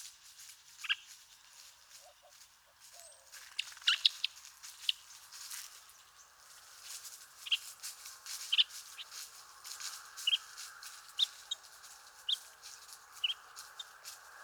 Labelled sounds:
Grey Silky-flycatcher (Ptiliogonys cinereus)
- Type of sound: call
- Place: Guadalupe Hidalgo, San Lorenzo Cacaotepec, Oaxaca, Mexico
- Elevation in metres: 1600
- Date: 2022-01-04 08:30